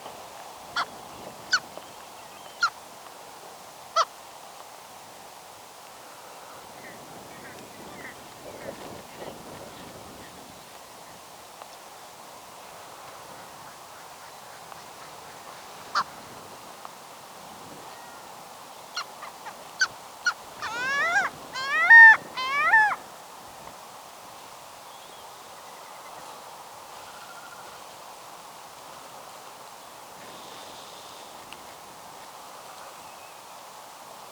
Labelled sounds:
Parasitic Jaeger (Stercorarius parasiticus)
- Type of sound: alarm call, call, flight call, song, various calls
- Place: Eastern Region, Iceland
- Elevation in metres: 10
- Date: 2018-08-02 20:00